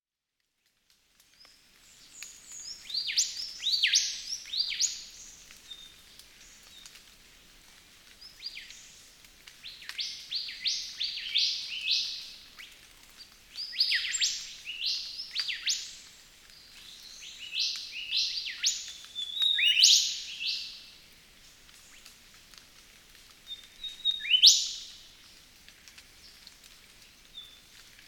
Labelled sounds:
Australian Golden Whistler (Pachycephala pectoralis)
- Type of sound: song
- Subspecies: youngi
- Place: Jervis Bay National Park, New South Wales, Australia
- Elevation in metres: 100
- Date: 2013-08-16 08:00